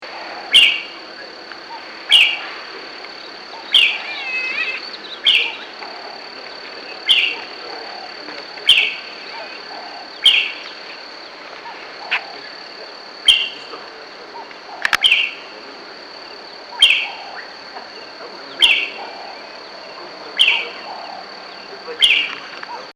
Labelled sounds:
Miombo Wren-Warbler (Calamonastes undosus)
- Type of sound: call
- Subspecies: undosus
- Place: Akagera Lodge, Rwanda
- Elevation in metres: 1606
- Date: 2010-04-30 17:23
- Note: this is Pale Wren-warbler